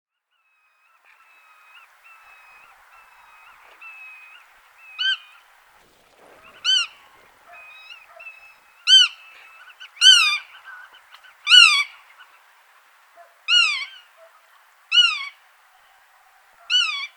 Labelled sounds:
Black-tailed Godwit (Limosa limosa)
- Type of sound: alarm call, flight call
- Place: Gmina Wiśniewo (near Kowalewo), Mława County, Masovian Voivodeship, Poland
- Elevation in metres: 110
- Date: 2014-05-10 22:00
- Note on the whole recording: At night, a bird in flight over the meadows, probably in the vicinity of nest or chicks. Strong wind